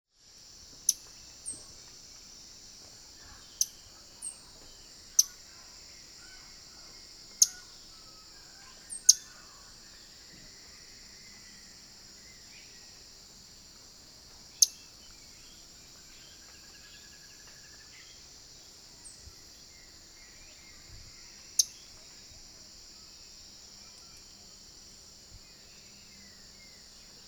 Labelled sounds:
Yellow-browed Tody-Flycatcher (Todirostrum chrysocrotaphum)
- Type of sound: call
- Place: Sani Lodge, Sucumbíos Province, Ecuador
- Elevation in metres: 220
- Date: 2018-04-03 08:45
- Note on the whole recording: Recorded from the canopy tower in a tall ceiba tree